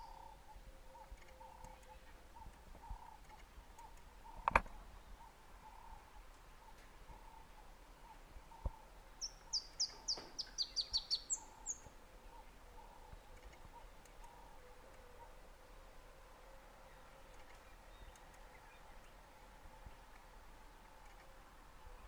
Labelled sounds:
Shelley's Sunbird (Cinnyris shelleyi)
- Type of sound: song